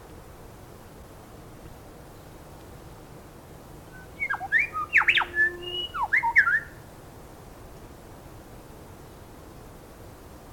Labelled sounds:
Whiskered Wren (Pheugopedius mystacalis)